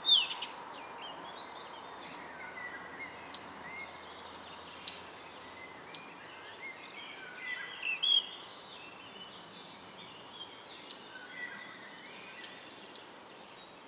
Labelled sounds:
Collared Flycatcher (Ficedula albicollis)
- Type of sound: song